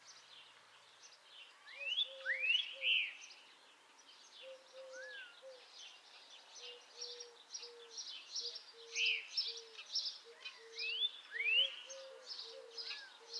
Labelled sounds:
Pyrrhuloxia (Cardinalis sinuatus)
- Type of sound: song